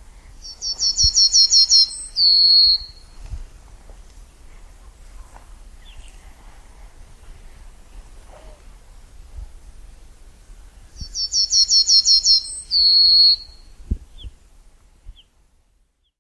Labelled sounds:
Pine Bunting (Emberiza leucocephalos)
- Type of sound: song